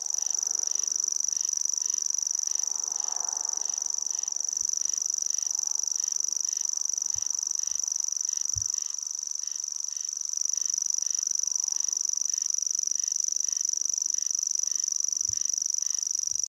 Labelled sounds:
Common Grasshopper Warbler (Locustella naevia)
- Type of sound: song